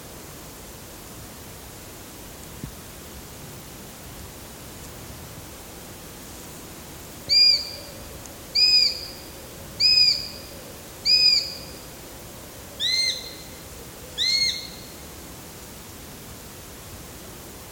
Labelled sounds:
Eurasian Sparrowhawk (Accipiter nisus)